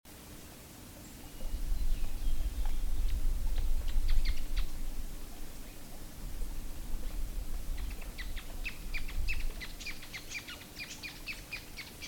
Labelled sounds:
White-throated Tyrannulet (Mecocerculus leucophrys)
- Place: Embalse del Sisga, vereda Arizona, Bosque alto andino, Colombia
- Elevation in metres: 2400
- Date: 1999-02-18